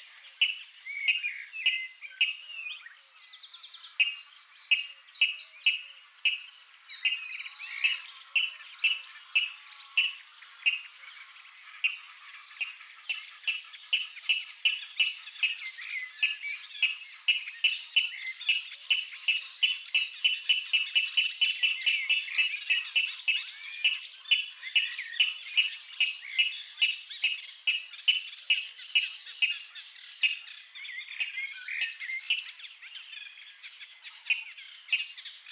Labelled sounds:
Water Rail (Rallus aquaticus)
- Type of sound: call